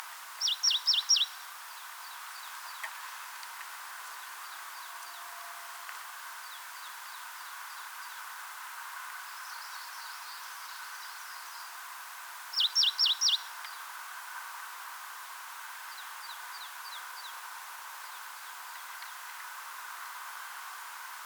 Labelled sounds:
Dusky Warbler (Phylloscopus fuscatus)
- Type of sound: song
- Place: Baikal Ringing Station, Tankhoy, Irkutsk, Russian Federation
- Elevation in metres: 440
- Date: 2018-06-09 08:33